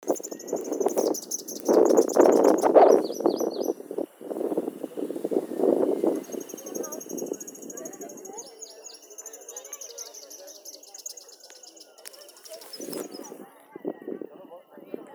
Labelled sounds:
Broad-tailed Grassbird (Schoenicola platyurus)
- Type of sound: call
- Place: Sinhagad Fort, Thoptewadi, Pune, Maharashtra, India
- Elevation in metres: 1200
- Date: 2019-08-25 09:30